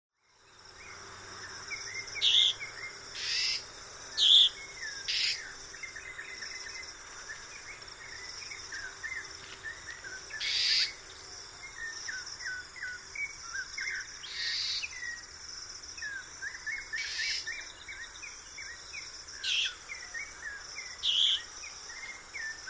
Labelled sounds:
Glossy-backed Drongo (Dicrurus divaricatus)
- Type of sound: song
- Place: Shai Hills Resource Reserve, Ghana
- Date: 2022-03-09 18:00